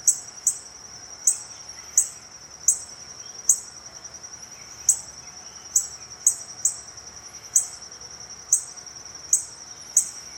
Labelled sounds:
Northern Cardinal (Cardinalis cardinalis)
- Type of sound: alarm call